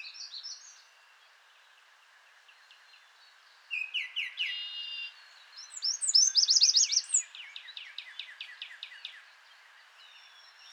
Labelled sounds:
American Redstart (Setophaga ruticilla)
- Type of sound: subsong